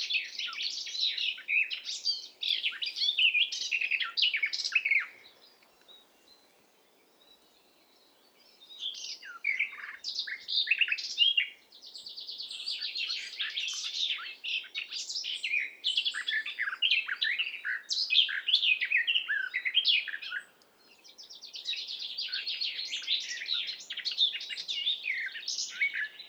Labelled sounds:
Garden Warbler (Sylvia borin)
- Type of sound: song